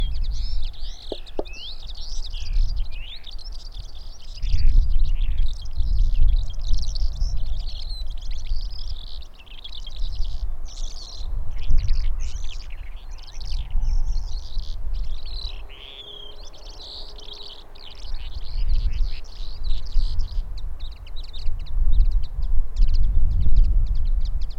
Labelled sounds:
Calandra Lark (Melanocorypha calandra)
- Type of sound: song
- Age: adult
- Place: Ara della Regina, Italy
- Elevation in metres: 170
- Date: 2023-04-24 09:30
- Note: Two birds singing in display flight